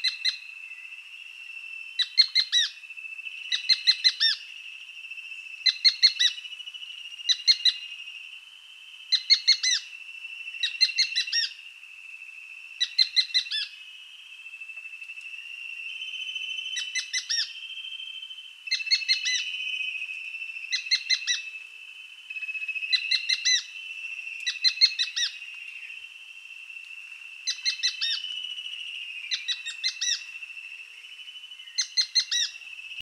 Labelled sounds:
Rusty-headed Spinetail (Synallaxis fuscorufa)
- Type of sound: song